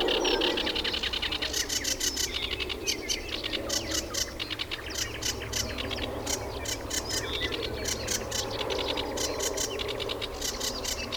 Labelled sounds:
Sedge Warbler (Acrocephalus schoenobaenus)
- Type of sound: song